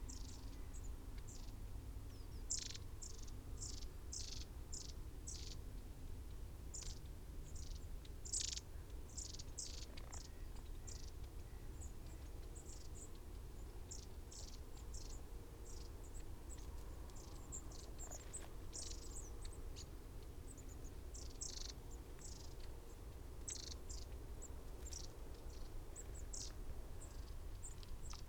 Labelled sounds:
Long-tailed Tit (Aegithalos caudatus)
- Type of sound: call
- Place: Ryedale District (near West Lutton), North Yorkshire, England, United Kingdom
- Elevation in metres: 100
- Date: 2015-10-13 08:10